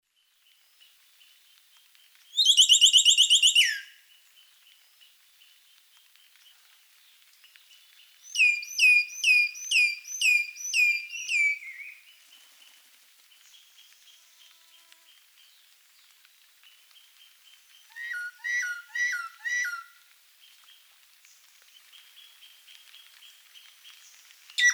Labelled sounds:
Subtropical Cacique (Cacicus uropygialis)
- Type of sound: song
- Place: Napo: 'Cabañas San Isidro', 1-2 km SW Cosanga, Ecuador
- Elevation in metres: 2050